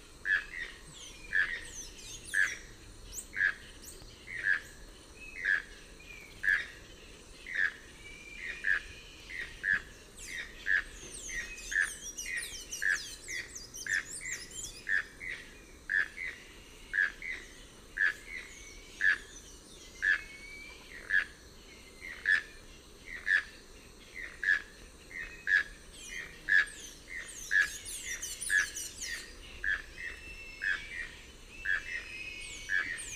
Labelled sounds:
Channel-billed Toucan (Ramphastos vitellinus)
- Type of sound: song